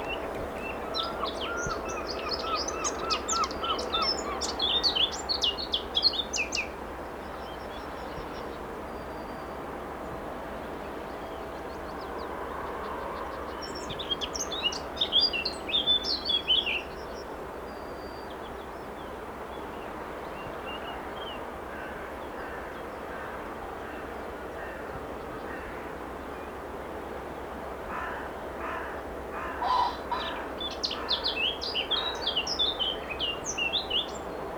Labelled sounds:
Eurasian Blackcap (Sylvia atricapilla)
- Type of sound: song
- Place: Gedser, Kroghage, Denmark
- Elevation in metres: 1
- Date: 2014-04-27 05:35
- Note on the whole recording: Song variant. Noisy sea in background